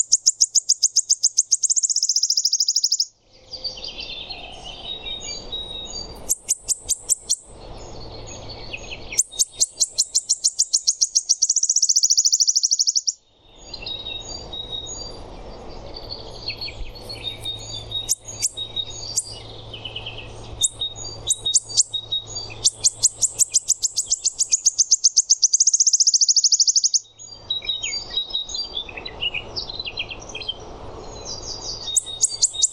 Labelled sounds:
Wood Warbler (Phylloscopus sibilatrix)
- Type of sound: song